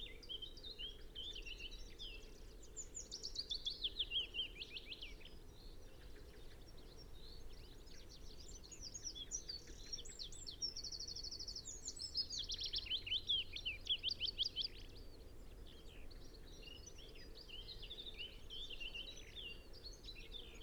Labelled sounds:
Willow Warbler (Phylloscopus trochilus)
- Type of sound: song
- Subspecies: trochilus
- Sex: male
- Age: adult
- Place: Ryedale District (near West Lutton), North Yorkshire, England, United Kingdom
- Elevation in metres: 100
- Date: 2022-05-18 06:40
- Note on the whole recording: Willow warbler song ... not edited ... background noise